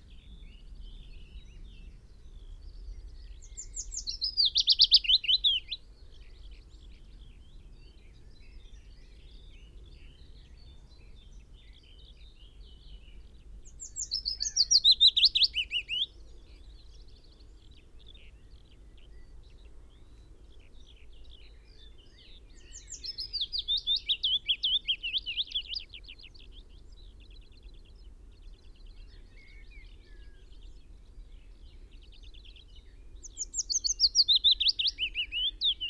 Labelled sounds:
Willow Warbler (Phylloscopus trochilus)
- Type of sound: song